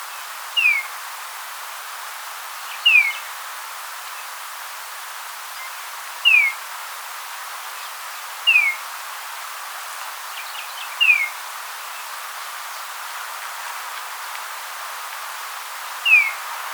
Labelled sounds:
Golden-rumped Euphonia (Chlorophonia cyanocephala)
- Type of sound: call
- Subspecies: pelzelni
- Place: Guayllabamba, Pichincha, Ecuador
- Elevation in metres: 2300
- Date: 2012-03-28 12:59